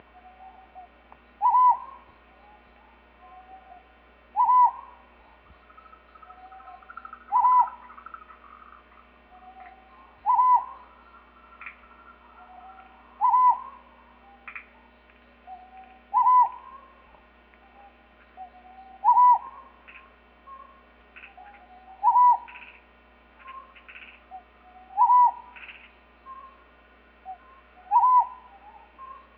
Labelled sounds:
Ryukyu Scops Owl (Otus elegans)
- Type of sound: song
- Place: Taketomi, Yaeyama-gun, Okinawa, Japan
- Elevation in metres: 30
- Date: 2017-03-16 19:30